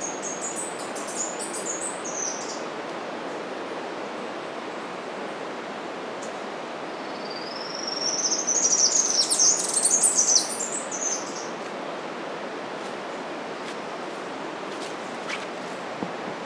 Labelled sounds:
Three-striped Warbler (Basileuterus tristriatus)